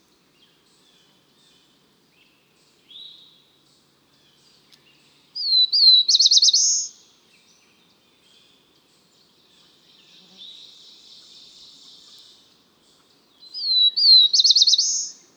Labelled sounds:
Black-throated Blue Warbler (Setophaga caerulescens)
- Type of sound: song